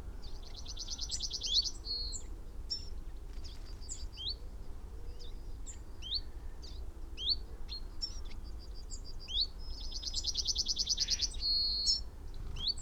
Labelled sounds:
Common Chiffchaff (Phylloscopus collybita)